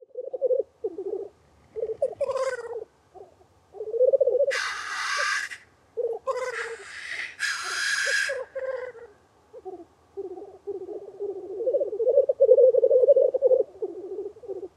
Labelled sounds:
Black Grouse (Lyrurus tetrix)
- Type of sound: song
- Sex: male
- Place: Kåddis, Umeå, Västerbottens län, Sweden
- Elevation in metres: 60
- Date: 2023-10-03 07:00